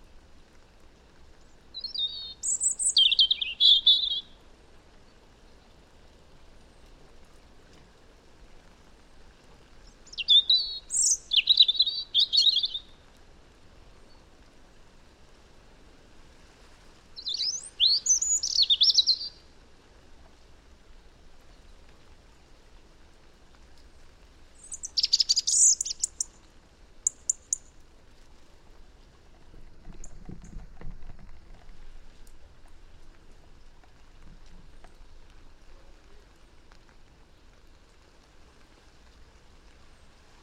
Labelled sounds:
European Robin (Erithacus rubecula)
- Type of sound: song